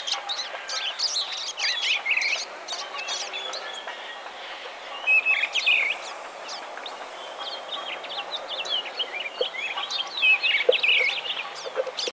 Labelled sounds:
Pine Siskin (Spinus pinus)
- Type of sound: song